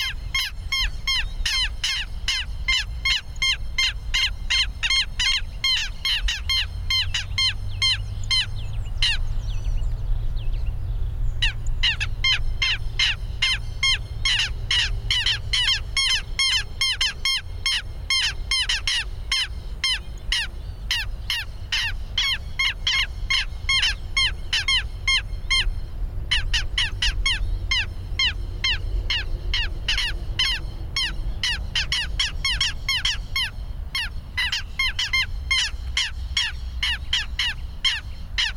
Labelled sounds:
Southern Lapwing (Vanellus chilensis)
- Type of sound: song